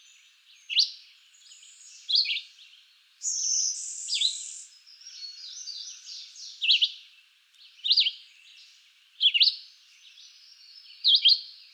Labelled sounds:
Blue-winged Warbler (Vermivora cyanoptera)
- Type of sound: song